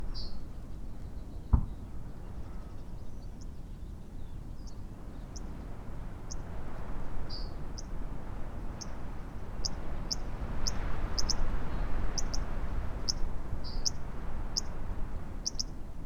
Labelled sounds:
Corn Bunting (Emberiza calandra)
- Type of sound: call, song
- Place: Ryedale District (near West Lutton), North Yorkshire, England, United Kingdom
- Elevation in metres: 90
- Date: 2021-04-11 07:27